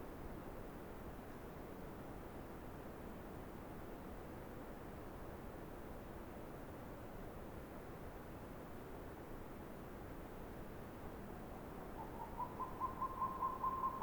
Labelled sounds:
Western Screech Owl (Megascops kennicottii)
- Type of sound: call, song
- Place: Olympic National Forest, Jefferson County, Washington, United States
- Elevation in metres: 260
- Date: 2019-10-09 05:30
- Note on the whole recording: I thought about editing this track down for brevity, but then I realized I could use timestamps to highlight some interesting moments: 0:05 – incidental vocalization 0:15 – initial main call, a nice almost-howl 0:22 – tremolo/ whinny? 0:43 – incidental vocalization 0:54 – incidental vocalization 1:01 – tremolo/ whinny? 1:38 – incidental vocalization 2:09 – traditional Western Screech Owl "bouncing-ball" 2:31 – traditional Western Screech Owl "bouncing-ball" I was camped out on a forest ridge near the Queets River Valley in October 2020, recording all night. I found this in the recording while going through it later. It was roughly 45-50ºF outside with clear skies and no wind. You can hear the constant wash from the nearby Queets and Sams Rivers